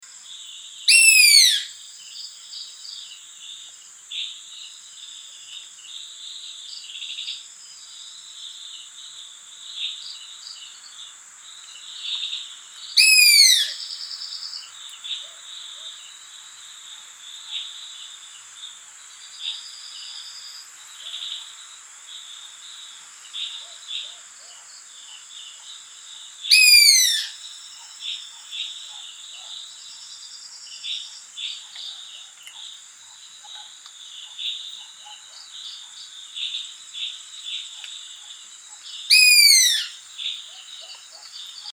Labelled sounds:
Indian Pitta (Pitta brachyura)
- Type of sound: call
- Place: Udawalawe NP, Uva Province, Sri Lanka
- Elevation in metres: 120
- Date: 2014-12-22